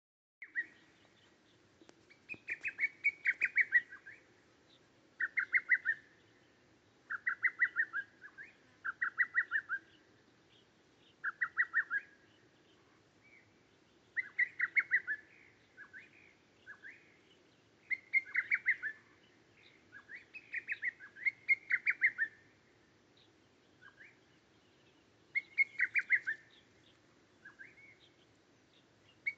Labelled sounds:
Lesser Cuckoo (Cuculus poliocephalus)
- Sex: male
- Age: adult
- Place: Phou Sam Soum (NE slope), Xiangkhouang Province, Laos
- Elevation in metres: 1900
- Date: 2021-06-28 10:30
- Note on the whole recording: Bird calling from a low bush in open secondary growth habitat. Sat in the tree for at least 20 minutes